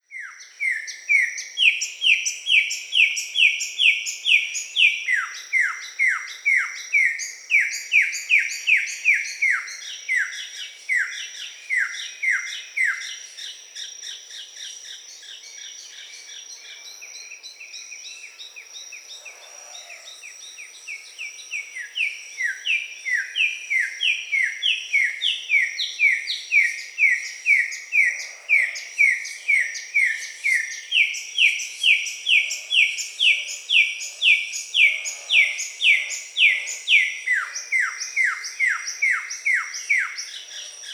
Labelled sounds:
Olive Tanager (Chlorothraupis frenata)
- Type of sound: song
- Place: Reserva Natural La Isla Escondida, Orito, Putumayo, Colombia
- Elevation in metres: 850
- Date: 2018-12-28 05:30